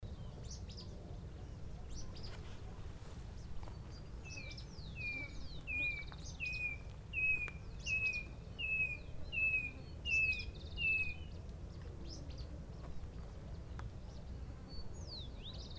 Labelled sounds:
Brushland Tinamou (Nothoprocta cinerascens)
- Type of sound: song
- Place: Estancia La Malvina, Santa Rosa, Capital, La Pampa, Argentina
- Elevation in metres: 60
- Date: 2011-11-12